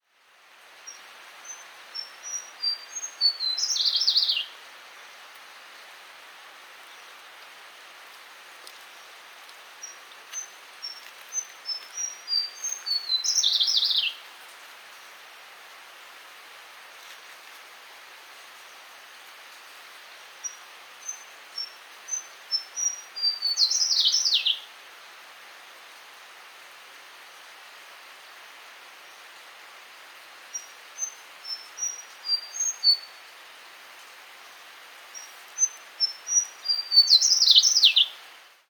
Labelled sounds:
Slaty-bellied Tesia (Tesia olivea)
- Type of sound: song
- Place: Jigme Dorje NP, Bhutan
- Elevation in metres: 1900
- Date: 2023-03-20 12:00